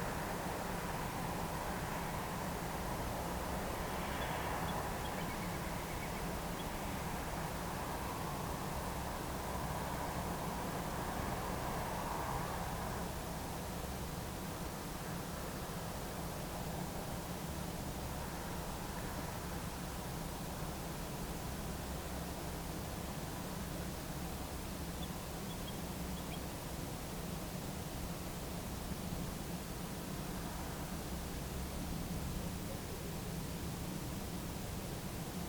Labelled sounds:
Little Grebe (Tachybaptus ruficollis)
- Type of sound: nocturnal flight call